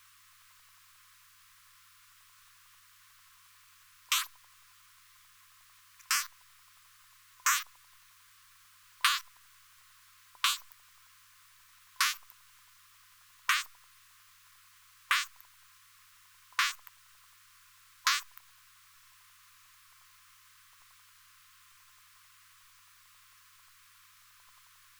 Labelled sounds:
More-modest Plump Bush-cricket (Isophya modestior)
- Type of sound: calling song